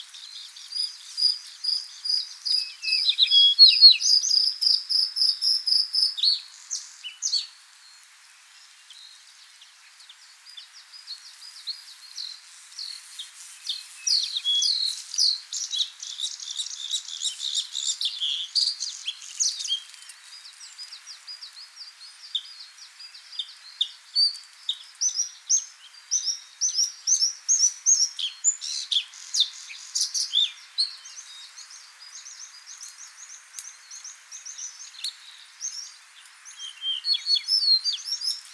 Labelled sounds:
Bluethroat (Luscinia svecica)
- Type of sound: song
- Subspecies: svecica
- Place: Parfenovka, Irkutsky District, Irkutskaya oblast', Russian Federation
- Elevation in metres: 420
- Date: 2019-06-17 05:00